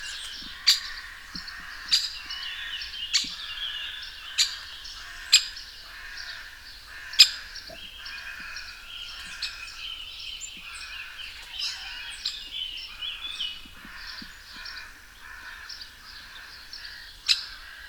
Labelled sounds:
Great Spotted Woodpecker (Dendrocopos major)
- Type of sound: call
- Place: Ordizan, Hautes-Pyrénées, Languedoc-Roussillon Midi-Pyrénées, France
- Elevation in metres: 500
- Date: 2016-07-01 12:00